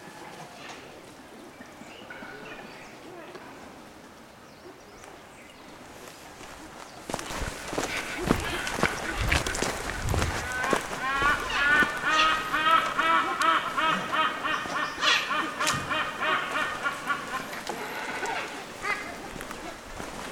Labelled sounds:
Silvery-cheeked Hornbill (Bycanistes brevis)
- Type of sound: call